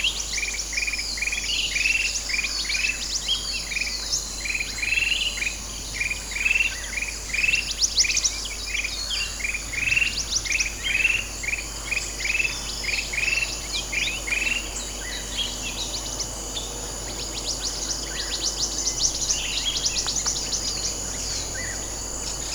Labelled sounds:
Scarlet Minivet (Pericrocotus speciosus)
- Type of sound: male singing